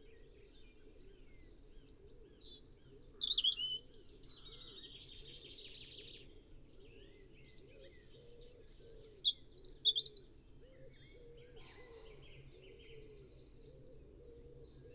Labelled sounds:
European Robin (Erithacus rubecula)
- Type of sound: song